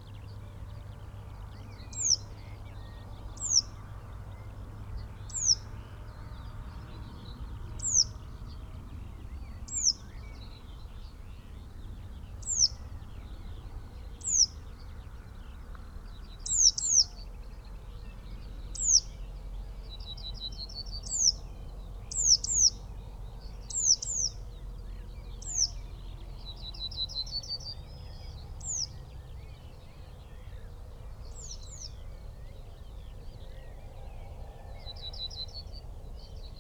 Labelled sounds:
Western Yellow Wagtail (Motacilla flava)